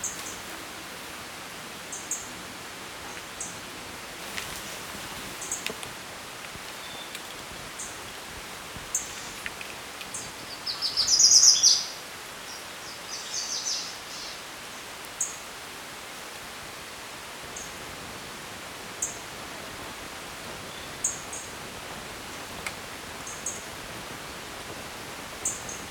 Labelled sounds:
Slate-throated Whitestart (Myioborus miniatus)